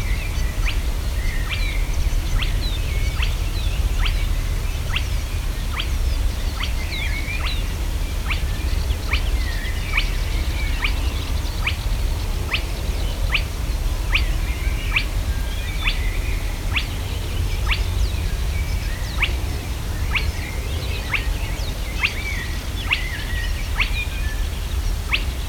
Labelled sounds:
Spotted Crake (Porzana porzana)
- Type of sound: song